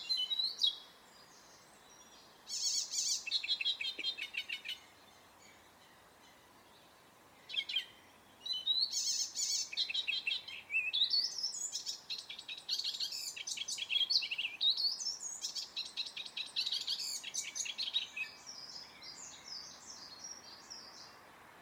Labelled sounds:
Icterine Warbler (Hippolais icterina)
- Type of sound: song